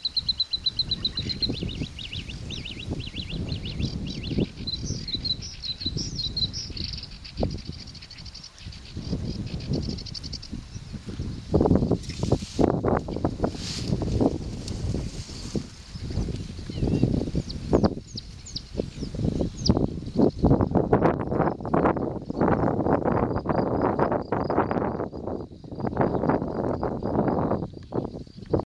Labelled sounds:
Bluethroat (Luscinia svecica)